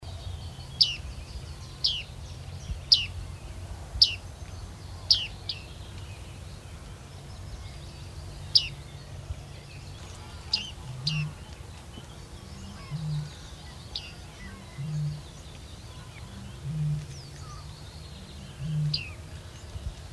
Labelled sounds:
Bearded Reedling (Panurus biarmicus)
- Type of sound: calls of a group of 3-5 males and 1 female
- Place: Gundsømagle Sø, Denmark
- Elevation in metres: 10
- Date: 2008-04-27 06:10
- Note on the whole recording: Ref. tape A 238-265, 275-280, -301, -324